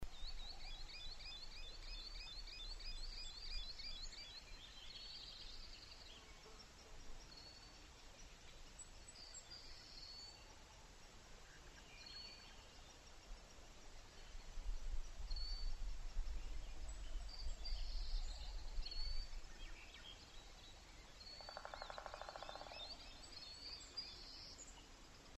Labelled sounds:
Solitary Sandpiper (Tringa solitaria)
- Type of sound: song
- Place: Lower Kantishna River, Alaska, United States
- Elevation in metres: 168
- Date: 2010-06-06 08:14